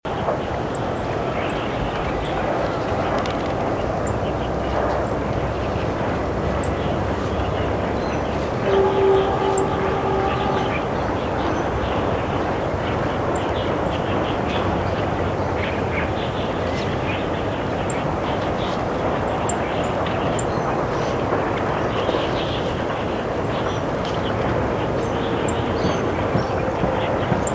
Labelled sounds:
Yellow-browed Bunting (Emberiza chrysophrys)
- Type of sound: call
- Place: Shanghai Botanical Gardens, Shanghai, China